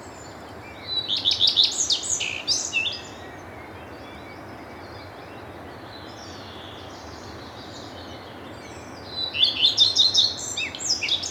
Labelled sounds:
Common Redstart (Phoenicurus phoenicurus)
- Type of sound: song